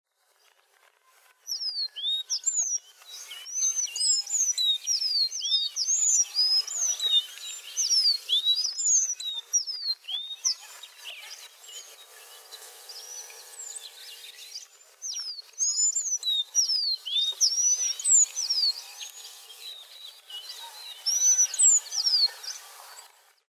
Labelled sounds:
Rufous-naped Lark (Mirafra africana)
- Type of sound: song
- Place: Karatu, Manyara, Tanzania
- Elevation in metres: 1500
- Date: 2011-11-13 07:11
- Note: One adult singing in arid grassland near fields, gardens and human habitations